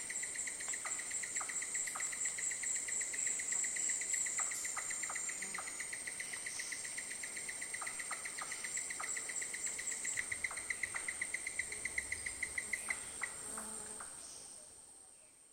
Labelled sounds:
Green-backed Trogon (Trogon viridis)
- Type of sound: call